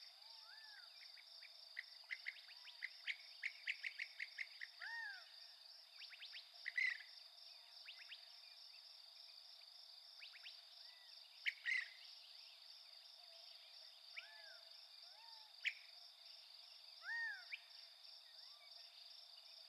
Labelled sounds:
Brown-crested Flycatcher (Myiarchus tyrannulus)
- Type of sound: call